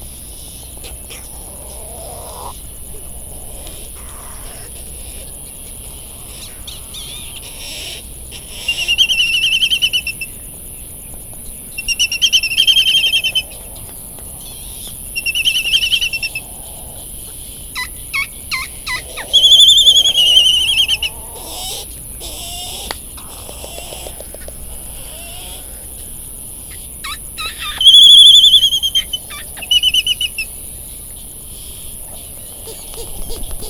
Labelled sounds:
Bonin Petrel (Pterodroma hypoleuca)